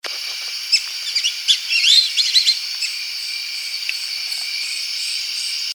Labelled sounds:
Black-bellied Whistling Duck (Dendrocygna autumnalis)
- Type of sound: call, flight call
- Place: Reserva Ecológica de Guapi Açu (REGUA), RJ, Brazil
- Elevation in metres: 30
- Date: 2017-10-05 21:00
- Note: Flyover of a small flock after dark, about 50ft above, near wetland